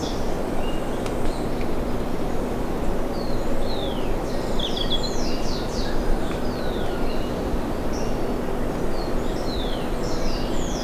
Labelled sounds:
Choco Tyrannulet (Zimmerius albigularis)
- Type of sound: dawn song
- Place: Distrito Metropolitano de Quito, Pichincha, Parroquia Nanegalito, Nueva Granada, Hacienda Los Yumbos, Ecuador
- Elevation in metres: 1600
- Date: 2024-01-07 06:00